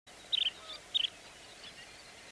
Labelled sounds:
Curlew Sandpiper (Calidris ferruginea)
- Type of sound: call
- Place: salinas de bonanza, sanlúcar de barrameda, cádiz, andalucía, Spain
- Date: 2016-08-07